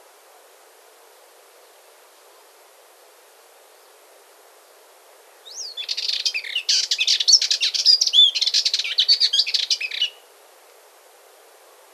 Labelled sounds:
Sardinian Warbler (Curruca melanocephala)
- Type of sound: song